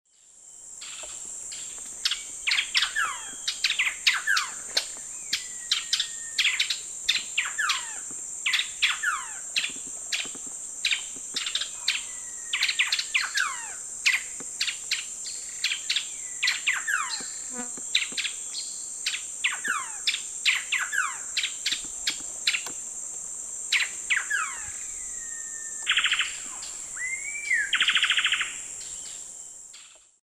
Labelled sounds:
Coraya Wren (Pheugopedius coraya)
- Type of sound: call, song, calls
- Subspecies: griseipectus
- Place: Orellana: Laguna Añangu ('Napo Wildlife Center'), s-bank Río Napo, Ecuador
- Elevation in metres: 225